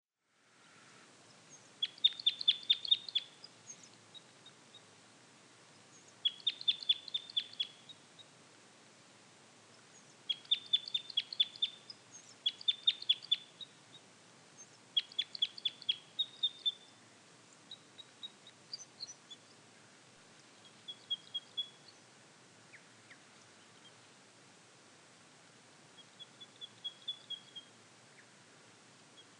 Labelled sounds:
Parrot Crossbill (Loxia pytyopsittacus)
- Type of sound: song
- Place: Fågelvägen, Östervåla, Uppland, Sweden
- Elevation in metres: 70
- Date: 2013-03-16 11:40
- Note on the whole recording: Bird very close by but only some of the singing was at a decent volume, bird then started singing/brabbling very softly